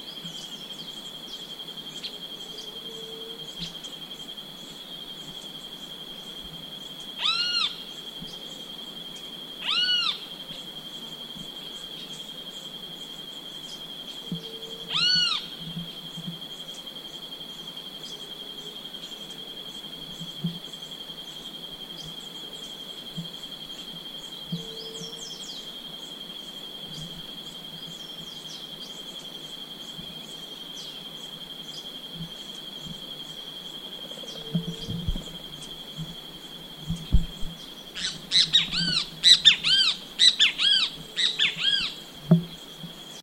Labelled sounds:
Great Kiskadee (Pitangus sulphuratus)